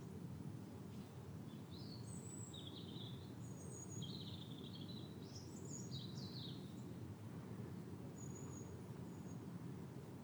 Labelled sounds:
Eurasian Blue Tit (Cyanistes caeruleus)
- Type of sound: call